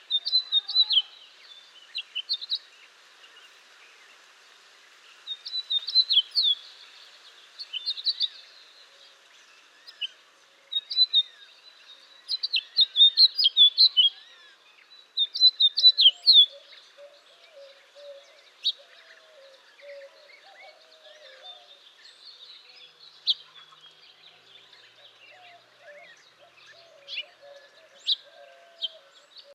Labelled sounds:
House Finch (Haemorhous mexicanus)